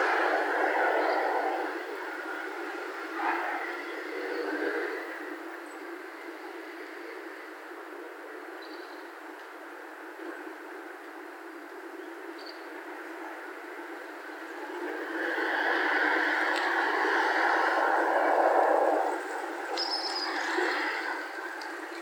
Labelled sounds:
Common Blackbird (Turdus merula)
- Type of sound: call